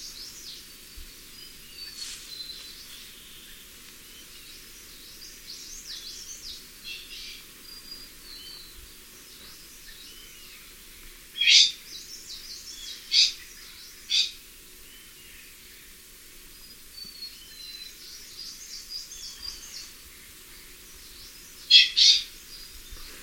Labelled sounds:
Golden Pheasant (Chrysolophus pictus)
- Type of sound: call